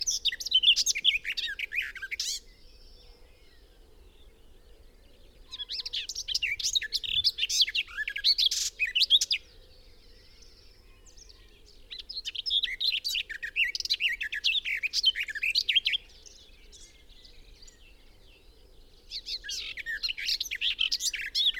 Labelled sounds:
Garden Warbler (Sylvia borin)
- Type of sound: song
- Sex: male
- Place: Ryedale District (near Weaverthorpe), North Yorkshire, England, United Kingdom
- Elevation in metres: 110
- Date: 2013-05-27 05:36